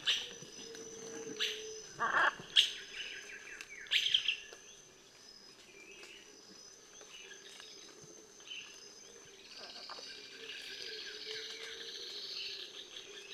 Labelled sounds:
Blue-and-yellow Macaw (Ara ararauna)
- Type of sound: call